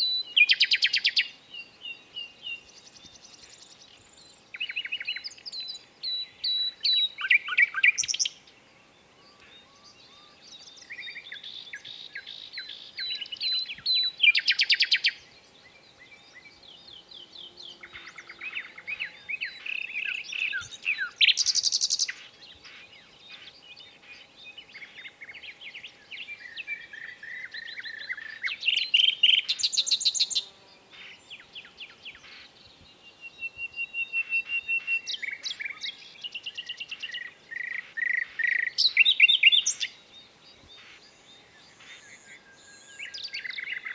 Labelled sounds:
Common Nightingale (Luscinia megarhynchos)
- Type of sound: song